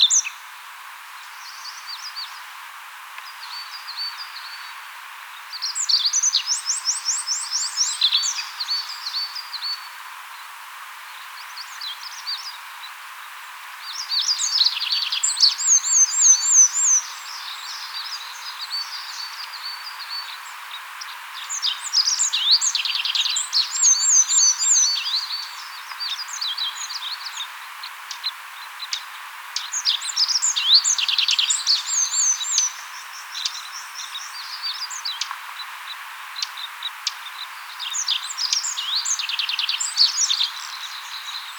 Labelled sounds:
Olive-backed Pipit (Anthus hodgsoni)
- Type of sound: song